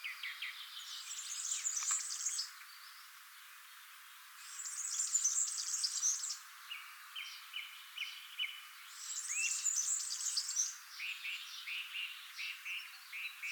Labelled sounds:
European Serin (Serinus serinus)
- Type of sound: song
- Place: Montardon, Pyrénées-Atlantiques, Aquitaine, France
- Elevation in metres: 200
- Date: 2020-06-21 10:00